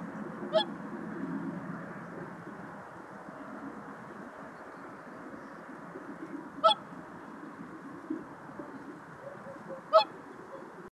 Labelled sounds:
Whooper Swan (Cygnus cygnus)
- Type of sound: alarm call